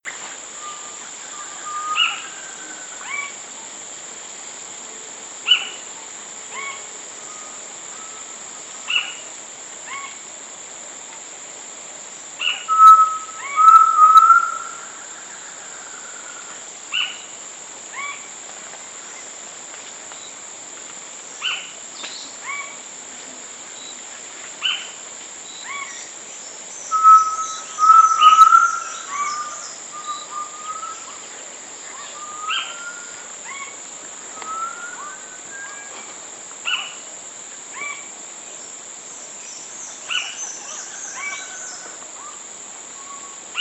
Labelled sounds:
Plain-crowned Spinetail (Synallaxis gujanensis)
- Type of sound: song
- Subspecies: huallagae
- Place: River island in rio Aguarico, Orellana, Ecuador
- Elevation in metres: 180
- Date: 2014-05-05 08:30
- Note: On a river island with cecropia and cane vegetation